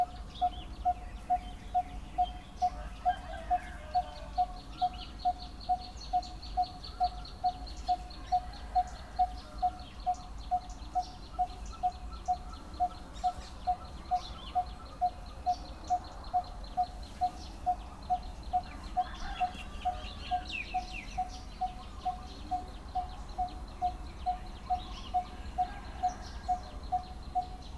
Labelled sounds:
Coppersmith Barbet (Psilopogon haemacephalus)
- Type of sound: call
- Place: Tambon Tha Phon, Amphoe Mueang Phetchabun, Chang Wat Phetchabun, Thailand
- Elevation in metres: 140
- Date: 2020-03-15 10:00
- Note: No modifications. Habitat mixed secondary growth on edge of village. Two birds initially heard calling then seen in a tree nearby they may have been juveniles